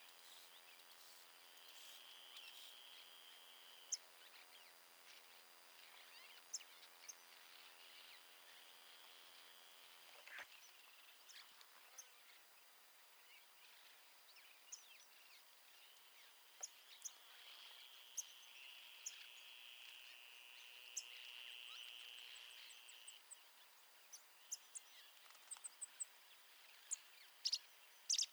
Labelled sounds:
Botteri's Sparrow (Peucaea botterii)